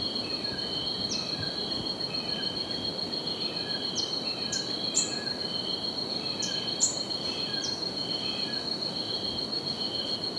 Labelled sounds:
Bronzy Inca (Coeligena coeligena)
- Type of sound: call